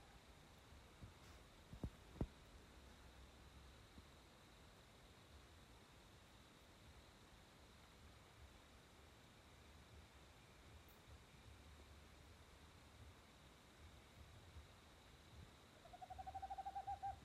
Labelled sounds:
Tropical Screech Owl (Megascops choliba)
- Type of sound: song